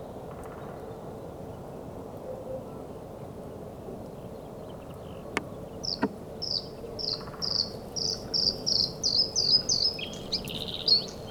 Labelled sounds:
Bluethroat (Luscinia svecica)
- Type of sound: song